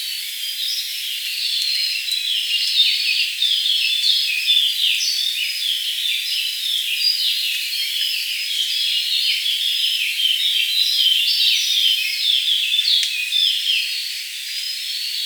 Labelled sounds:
Pemba Sunbird (Cinnyris pembae)
- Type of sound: song